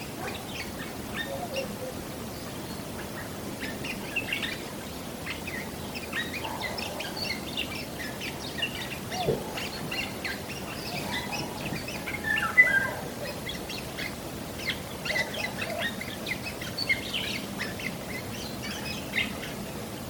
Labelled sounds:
Eurasian Golden Oriole (Oriolus oriolus)
- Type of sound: song